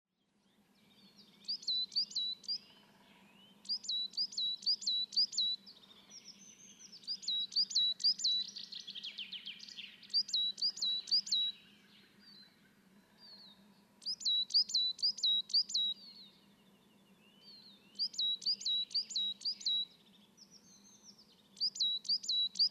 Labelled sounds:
Coal Tit (Periparus ater)
- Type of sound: song
- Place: Kopna Góra, Podlaskie Voivodeship, Poland
- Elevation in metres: 150
- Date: 2021-03-27 06:30